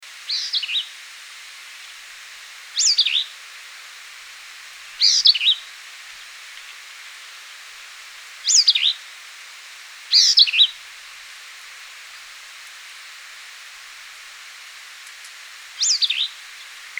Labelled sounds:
Dwarf Vireo (Vireo nelsoni)
- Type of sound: song
- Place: Carretera 175/Tuxtepec-Oaxaca--Km 200-205, Oaxaca, Mexico
- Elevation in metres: 1900
- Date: 2015-03-31 12:20